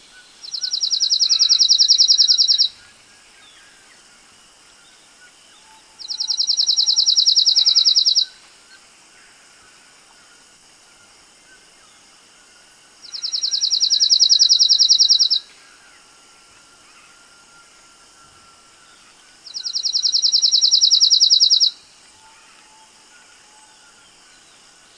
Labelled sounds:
Tooth-billed Wren (Odontorchilus cinereus)
- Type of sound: song